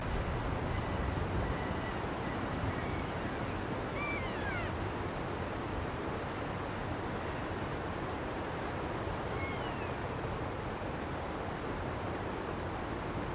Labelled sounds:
Kea (Nestor notabilis)
- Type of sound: call
- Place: Arthur's Pass, Selwyn District, Canterbury, New Zealand
- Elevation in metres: 750
- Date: 2020-01-26 17:00